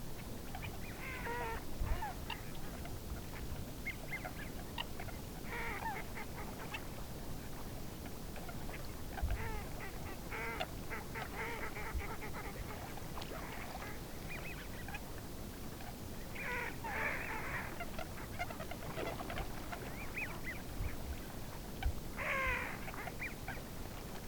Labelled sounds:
American Coot (Fulica americana)
- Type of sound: call